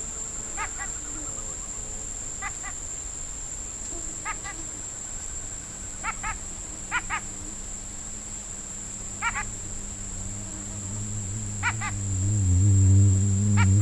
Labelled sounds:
Campina Thrush (Turdus arthuri)